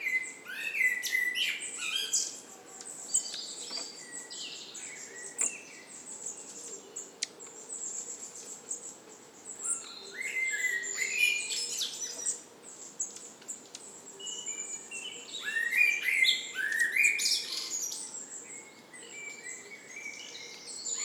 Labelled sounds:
Common Blackbird (Turdus merula)
- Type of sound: song